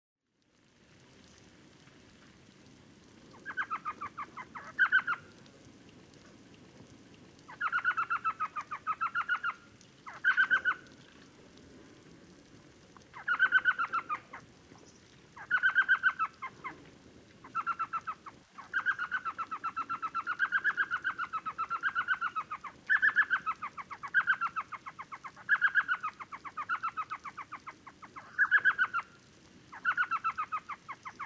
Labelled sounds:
Elf Owl (Micrathene whitneyi)
- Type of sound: call
- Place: Dugout Wells, Big Bend NP, Brewster Co, Texas, United States
- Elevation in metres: 1100
- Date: 2011-06-17 21:12